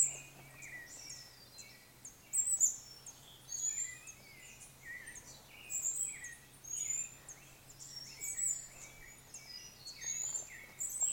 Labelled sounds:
Wrenthrush (Zeledonia coronata)
- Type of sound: masl approx song